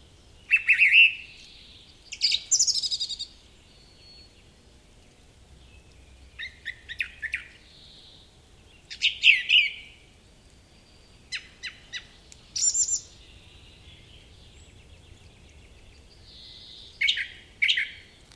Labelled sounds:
Song Thrush (Turdus philomelos)
- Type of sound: song